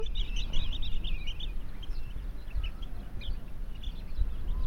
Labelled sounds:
Fulvous Babbler (Argya fulva)
- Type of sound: call
- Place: Errachidia Province, Drâa-Tafilalet, Morocco
- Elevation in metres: 750
- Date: 2019-03-21 16:30